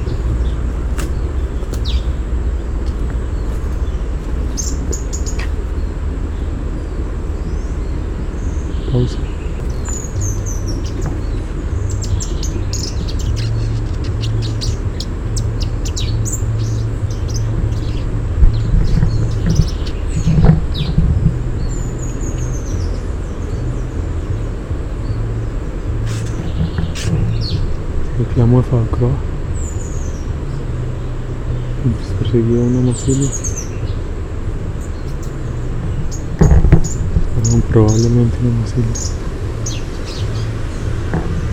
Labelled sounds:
Scaly-breasted Hummingbird (Phaeochroa cuvierii)
- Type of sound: song